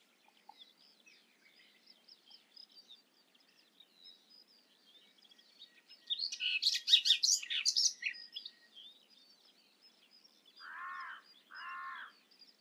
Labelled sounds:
Common Whitethroat (Curruca communis)
- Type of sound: song